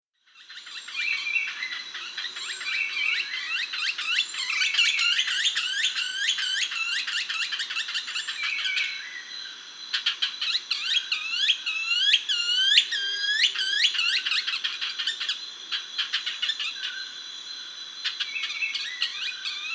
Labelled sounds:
Northern Barred Woodcreeper (Dendrocolaptes sanctithomae)
- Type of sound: song
- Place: Las Heliconias Lodge, Alajuela, Costa Rica
- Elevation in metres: 800
- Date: 2010-03-24 17:15
- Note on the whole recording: (Background: Chestnut-mandibled Toucan, White-breasted Wood Wren)